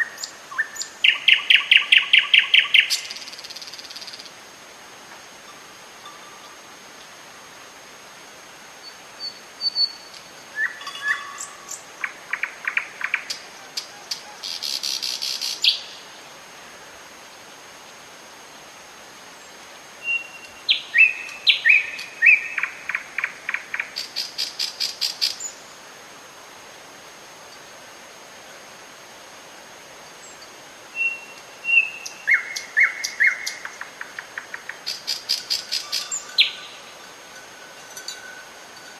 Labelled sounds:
Thrush Nightingale (Luscinia luscinia)
- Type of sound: song